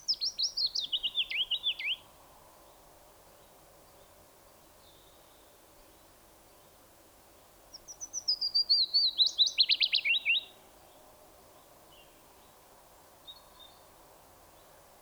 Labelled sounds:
Willow Warbler (Phylloscopus trochilus)
- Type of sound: song